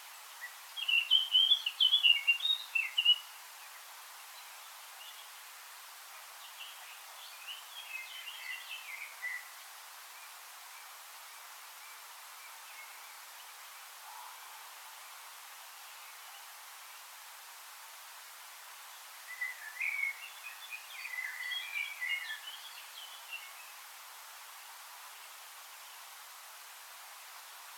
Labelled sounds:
Eurasian Blackcap (Sylvia atricapilla)
- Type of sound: song